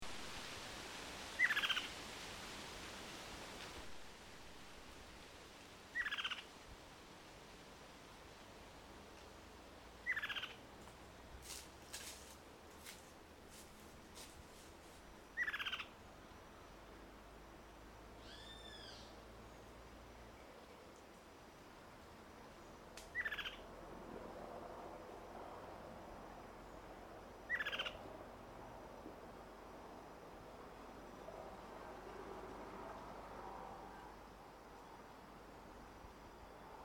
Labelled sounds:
Large-billed Antwren (Herpsilochmus longirostris)
- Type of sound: call
- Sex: male
- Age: adult
- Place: Santa Helena, Paraná, Brazil
- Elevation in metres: 220
- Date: 2020-05-21 09:37